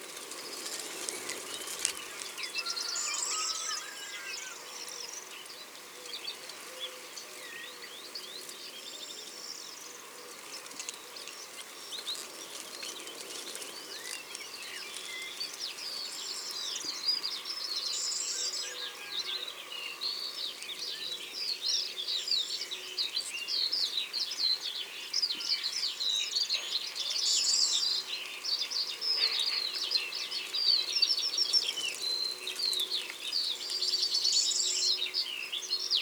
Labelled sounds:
Bluethroat (Luscinia svecica)